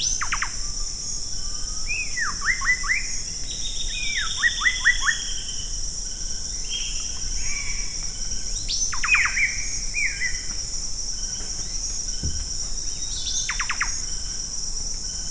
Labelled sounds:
Lawrence's Thrush (Turdus lawrencii)
- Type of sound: song